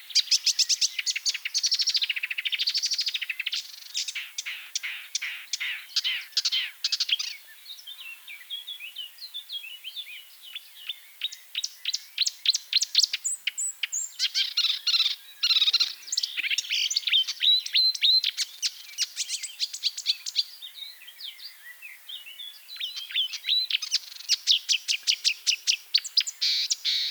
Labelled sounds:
Marsh Warbler (Acrocephalus palustris)